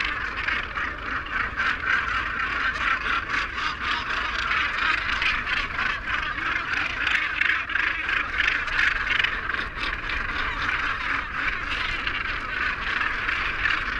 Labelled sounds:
Northern Gannet (Morus bassanus)